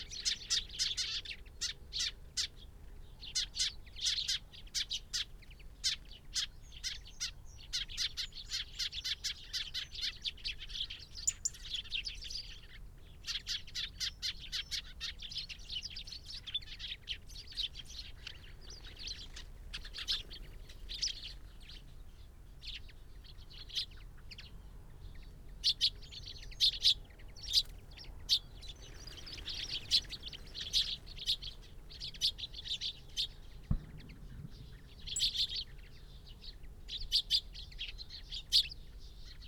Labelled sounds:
Eurasian Tree Sparrow (Passer montanus)
- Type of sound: call